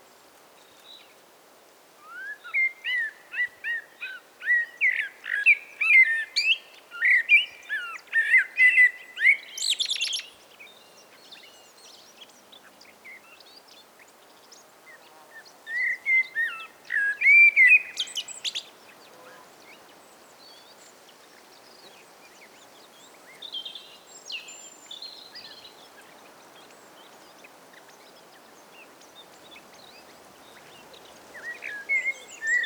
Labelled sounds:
Common Blackbird (Turdus merula)
- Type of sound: song